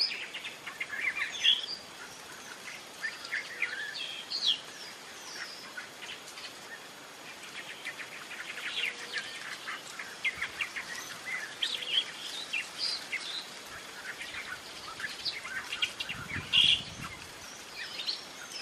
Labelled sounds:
Long-tailed Mockingbird (Mimus longicaudatus)